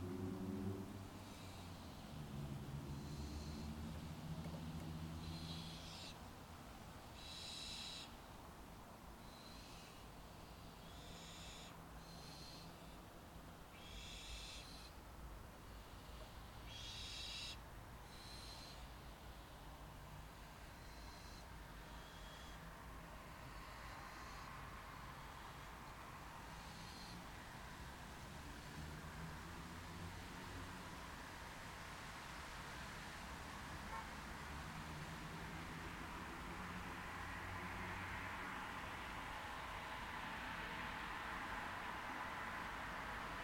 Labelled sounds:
Western Barn Owl (Tyto alba)